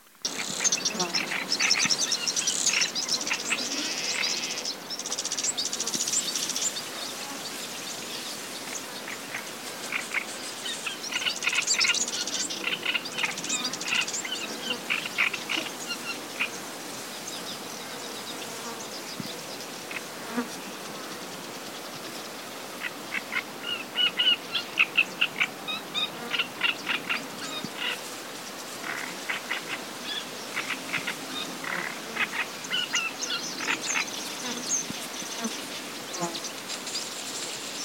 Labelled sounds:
Great Reed Warbler (Acrocephalus arundinaceus)
- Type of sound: song
- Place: Klerksdorp, Southern DC, North West, South Africa
- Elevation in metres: 1300
- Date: 2018-03-03 06:00
- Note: In very thick reed bed. Klerksdorp dam